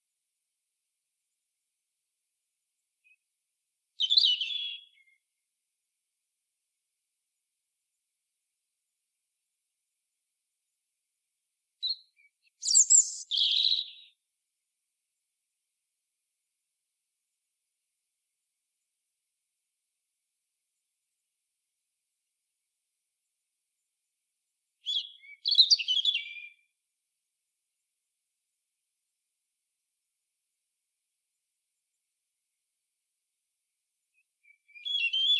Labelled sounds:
European Robin (Erithacus rubecula)
- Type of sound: song